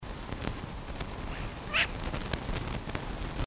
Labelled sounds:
Andean Teal (Anas andium)
- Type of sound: call
- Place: Laguna La Cubierta (origen Quebrada San Pacho), PN Los Nevados, Risaralda, Colombia
- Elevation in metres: 3850
- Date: 1998-11-30 14:00
- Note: Original cut. Also Oxyura jamaicensis